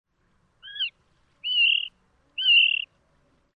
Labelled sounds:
Horned Grebe (Podiceps auritus)
- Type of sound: call
- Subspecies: auritus
- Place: Gmina Nieporęt (near Rynia), legionowski, mazowieckie, Poland
- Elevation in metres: 70
- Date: 2015-10-24 15:00